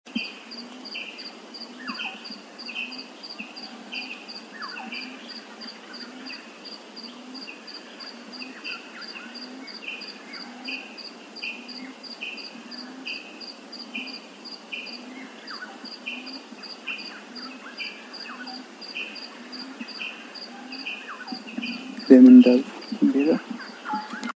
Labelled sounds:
Lemon Dove (Columba larvata)
- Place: Kumbira Forest Reserve, Conda, Cuanza Sul Province, Angola
- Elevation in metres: 850
- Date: 2005-09-23 10:00
- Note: First record of Lemon Dove for Angola. Associated with the following publication: Mills MSL, Dowd AD. 2007. First records of Lemon Dove Aplopelia larvata for Angola. Bulletin of the African Bird Club 14: 77–78